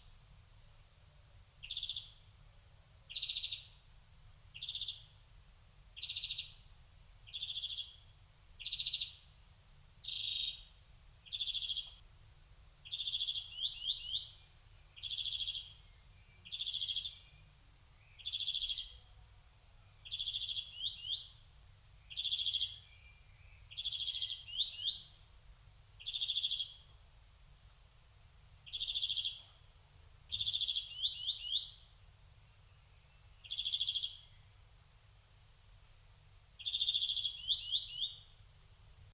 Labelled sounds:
European Greenfinch (Chloris chloris)
- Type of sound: song